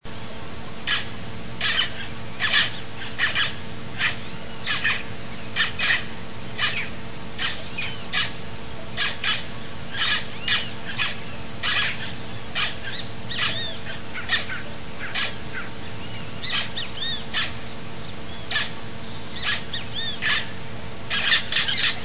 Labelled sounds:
Scarlet-throated Tanager (Compsothraupis loricata)
- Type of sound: call, song
- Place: RPPN - Fazenda Olho d'Água do Urucu, Parambu, State of Ceará, Brazil
- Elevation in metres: 500
- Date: 2006-03-17 17:40